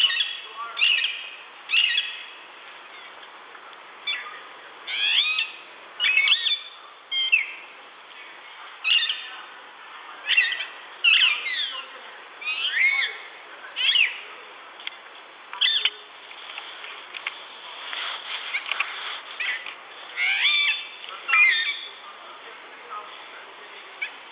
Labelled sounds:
Rose-ringed Parakeet (Psittacula krameri)
- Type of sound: call
- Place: Istanbul, Turkey
- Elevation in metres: 100
- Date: 2009-12-21 09:30
- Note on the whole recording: This was split off of a Quicktime video from my camera at the Topkapi Palace. Filtered heavy below 1500Hz